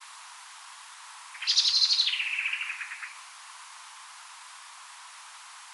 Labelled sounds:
Common Blackbird (Turdus merula)
- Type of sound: call
- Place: Siebentischwald, Augsburg, Bavarian Swabia, Bavaria, Germany
- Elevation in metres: 500
- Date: 2014-12-15 16:00
- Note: in mixed forest -- sound was trapped -- belongs to typical last sounds of Blackbird at sunset to nightsleep